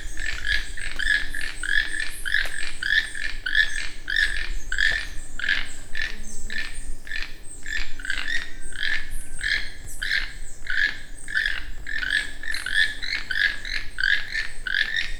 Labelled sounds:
Keel-billed Toucan (Ramphastos sulfuratus)
- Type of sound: song